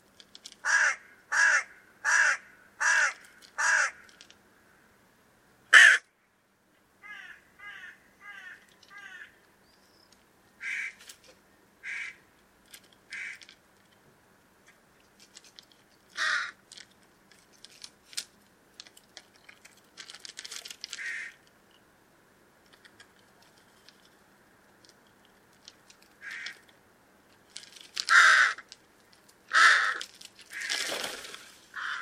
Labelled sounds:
Hooded Crow (Corvus cornix)
- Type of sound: call
- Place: Berlin-Kreuzberg, Germany
- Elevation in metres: 40
- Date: 2022-07-25 07:50